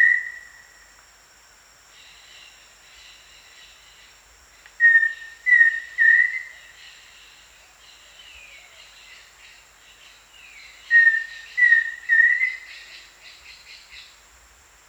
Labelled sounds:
Pheasant Cuckoo (Dromococcyx phasianellus)
- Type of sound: song